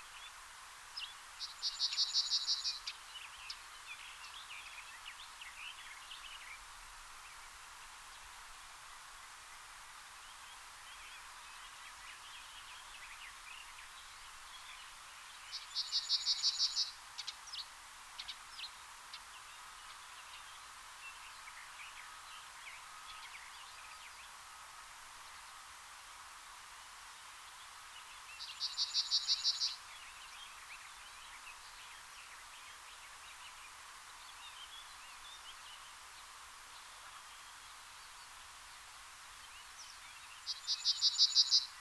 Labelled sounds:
Yellowhammer (Emberiza citrinella)
- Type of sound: song